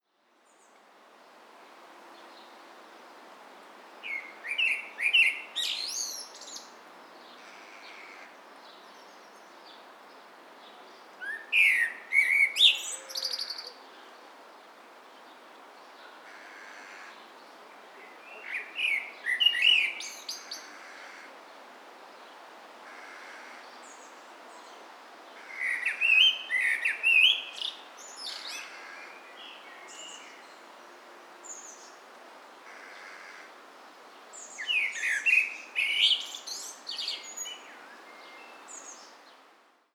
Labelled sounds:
Common Blackbird (Turdus merula)
- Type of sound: song
- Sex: male
- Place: Tychy, Tychy, śląskie, Poland
- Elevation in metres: 260
- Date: 2019-06-05 15:20
- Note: City park, high pass filter 300 Hz 36 dB, ZOOM H1n